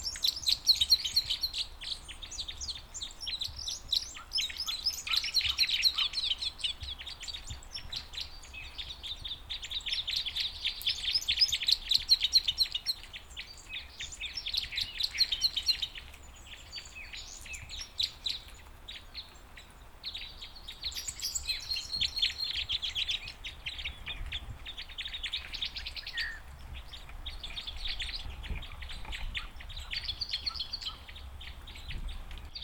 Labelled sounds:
Red Crossbill (Loxia curvirostra)